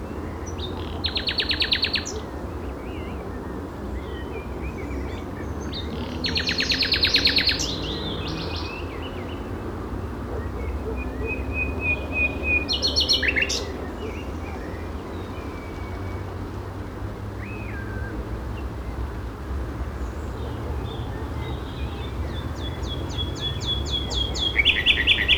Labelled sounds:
Common Nightingale (Luscinia megarhynchos)
- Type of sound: song
- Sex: male
- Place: Central Bedfordshire, England, United Kingdom
- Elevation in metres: 90
- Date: 1993-05-04 04:55
- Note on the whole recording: Nightingale song ... not filtered ... parabolic ... noisy background